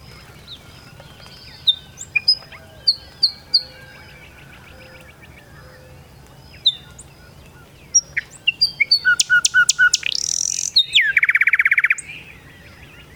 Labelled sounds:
Banded Wren (Thryophilus pleurostictus)
- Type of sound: song